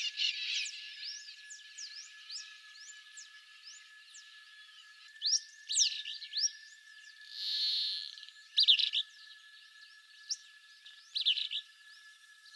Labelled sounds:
White-tipped Plantcutter (Phytotoma rutila)
- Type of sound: song